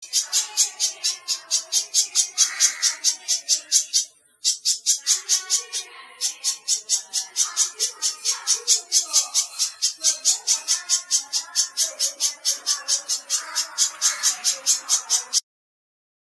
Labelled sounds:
Little Spiderhunter (Arachnothera longirostra)
- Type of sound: alarm call, call
- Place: Ponda, North Goa, Goa, India
- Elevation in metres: 60
- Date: 2013-07-02 02:30